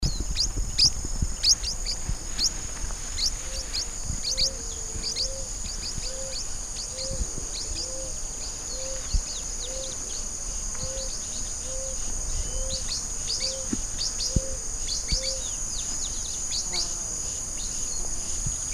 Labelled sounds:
Cobalt-rumped Parrotlet (Forpus xanthopterygius)
- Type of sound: flight call
- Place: Piracicaba, São Paulo, Brazil
- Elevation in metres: 460
- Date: 2013-02-26 08:30